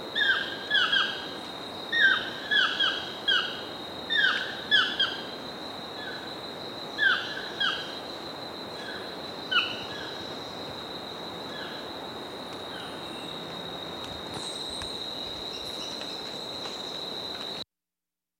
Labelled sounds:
Yellow-throated Toucan (Ramphastos ambiguus)
- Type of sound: song